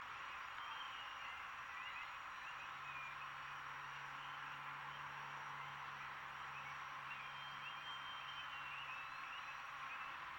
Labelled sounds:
Great Jacamar (Jacamerops aureus)
- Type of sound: call
- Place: Barro Colorado Nature Monument, Colón, Panama
- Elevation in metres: 90
- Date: 2015-03-01 06:30
- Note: Long descending whistle at 0:01 and 0:07. Recorded in 90 year-old secondary forest, on several days. Poor recording, heavily filtered